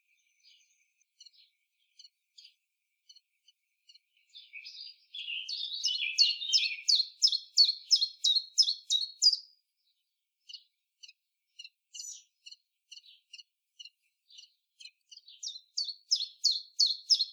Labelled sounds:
Common Chiffchaff (Phylloscopus collybita)
- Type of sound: song